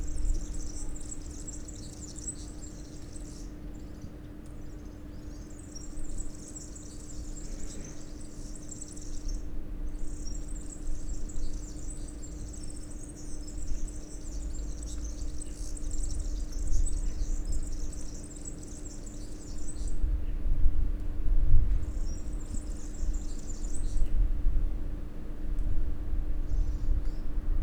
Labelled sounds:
European Serin (Serinus serinus)
- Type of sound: song